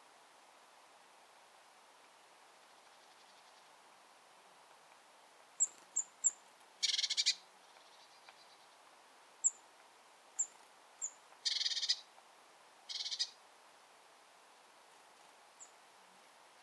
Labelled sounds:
Eurasian Blue Tit (Cyanistes caeruleus)
- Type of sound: call